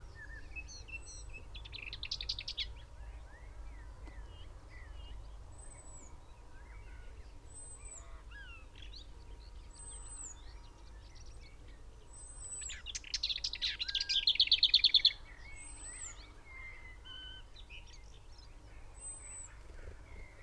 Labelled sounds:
Lesser Whitethroat (Curruca curruca)
- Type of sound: song
- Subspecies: curruca
- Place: Ryedale District (near Helperthorpe), North Yorkshire, England, United Kingdom
- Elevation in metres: 80
- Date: 2023-05-14 06:38